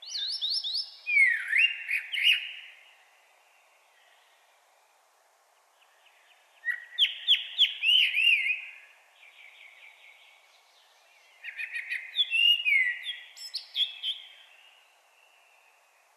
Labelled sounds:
Chinese Blackbird (Turdus mandarinus)